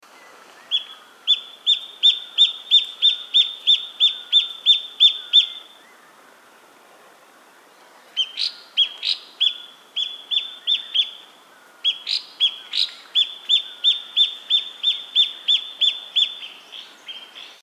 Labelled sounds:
Himalayan Cutia (Cutia nipalensis)
- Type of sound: call
- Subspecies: nipalensis
- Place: Namling, Bhutan
- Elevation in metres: 2700
- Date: 2023-04-25 11:00